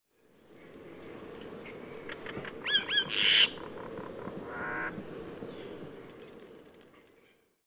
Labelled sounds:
Common Myna (Acridotheres tristis)
- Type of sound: call, song
- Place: Avatiu Valley, Avarua, Rarotonga, Cook Islands, New Zealand
- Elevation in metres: 200
- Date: 2012-08-01 15:53
- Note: Bird singing in dense hibiscus scrub and secondary forest on a hillside. Recording equipment: Telinga Pro 7 Stereo Dat Mic, Sound devices 702